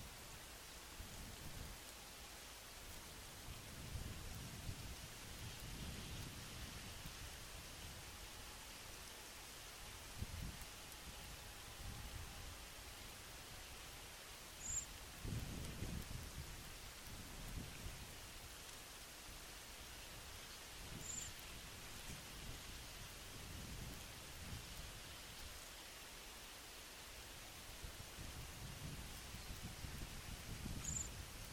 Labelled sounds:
Common Blackbird (Turdus merula)
- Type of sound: call